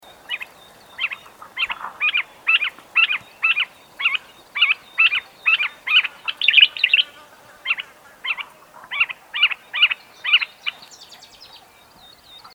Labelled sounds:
Dodson's Bulbul (Pycnonotus dodsoni)
- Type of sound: call
- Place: Buduluk, Oromia, Ethiopia
- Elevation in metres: 1500
- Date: 2015-12-21